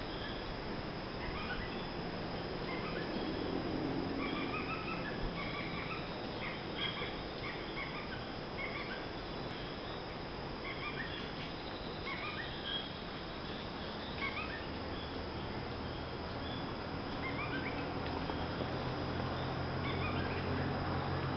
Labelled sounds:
Plain Antvireo (Dysithamnus mentalis)
- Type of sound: Rising call
- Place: Wild Sumaco, Napo, Ecuador
- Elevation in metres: 1500
- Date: 2021-09-13 15:30
- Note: Coopman's Trail, inside forest. Recorded and played back but bird did not respond. Height not certain because of terrain but possibly understory